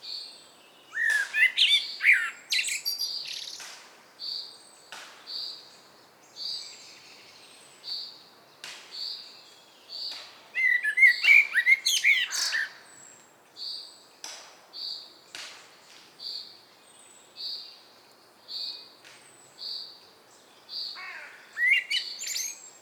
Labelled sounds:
Common Blackbird (Turdus merula)
- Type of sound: song